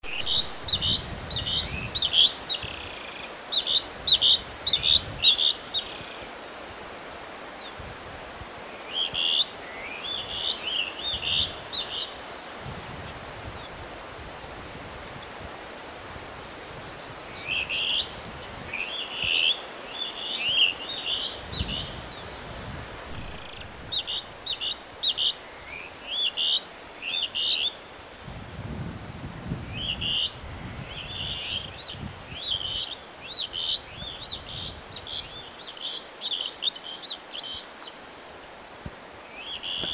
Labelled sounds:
Plumbeous Rail (Pardirallus sanguinolentus)
- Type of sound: song
- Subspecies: sanguinolentus
- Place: San Miguel Marsh, Jujuy, Argentina
- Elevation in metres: 600
- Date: 2009-03-14
- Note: Two birds calling back and forth